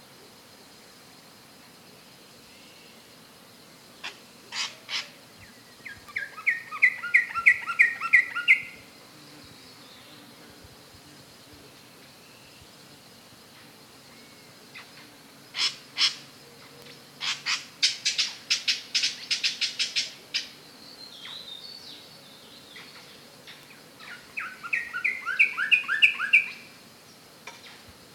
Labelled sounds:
Red-throated Ant Tanager (Habia fuscicauda)
- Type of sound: song